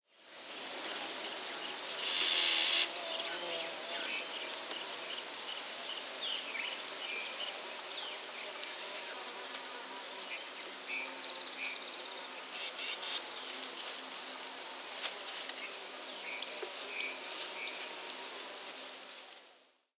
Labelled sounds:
Grey Penduline Tit (Anthoscopus caroli)
- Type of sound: song
- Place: Manyeleti Game Reserve, South Africa
- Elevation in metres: 360
- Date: 2023-08-30 08:30